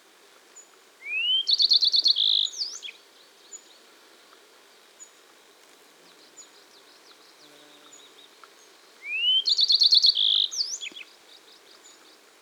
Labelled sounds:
Yellow-browed Bunting (Emberiza chrysophrys)
- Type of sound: song
- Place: Road to Teplie Ozera, Irkutsk Oblast, Russian Federation
- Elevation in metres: 480
- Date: 2019-06-21 05:00